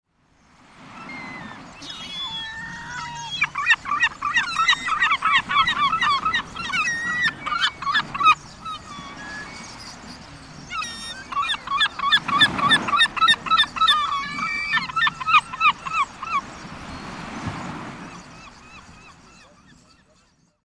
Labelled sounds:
European Herring Gull (Larus argentatus)
- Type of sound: call
- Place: Nordstrand, Heligoland, Schleswig-Holstein, Germany
- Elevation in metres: 0
- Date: 2012-10-19 13:42
- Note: Flock of gulls feeding in heaps of seaweed washed up on beach. Two adult birds in intraspecific threat gestures calling. Recording equipment: Sennheiser ME67, Sound Devices 702